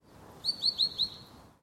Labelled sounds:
Great Tit (Parus major)
- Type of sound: call
- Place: Tartu, Tartu linn, Tartu maakond, Estonia
- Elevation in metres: 70
- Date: 2015-09-27 07:00
- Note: Editing (noise removal) with Audacity. Short call